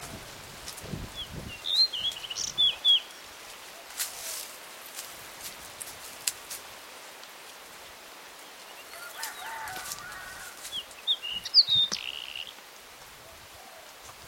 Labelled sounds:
Pied Bush Chat (Saxicola caprata)
- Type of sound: song
- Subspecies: pyrrhonotus
- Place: Otan, Semau Island, Indonesia
- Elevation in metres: 50
- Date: 2012-08-12 07:00